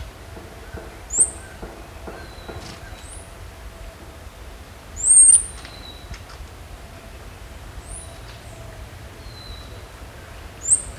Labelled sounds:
Golden-breasted Fruiteater (Pipreola aureopectus)